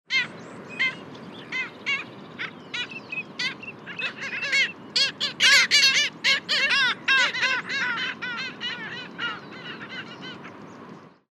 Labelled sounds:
Black Skimmer (Rynchops niger)
- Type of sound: call
- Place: Desembocadura del rio Maipo, V Región, Chile
- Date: 2018-12-07 06:00